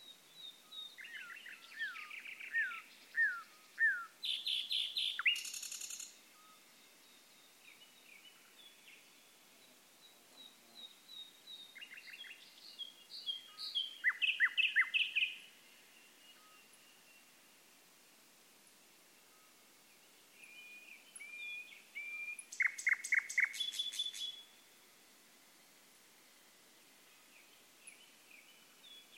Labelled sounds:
Common Nightingale (Luscinia megarhynchos)
- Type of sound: song